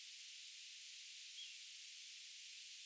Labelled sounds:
Little Ringed Plover (Charadrius dubius)
- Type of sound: nocturnal flight call
- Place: Tombeek Kerkstraat (near Overijse), Vlaams-Brabant, Vlaanderen, Belgium
- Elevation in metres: 50
- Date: 2021-03-29 03:00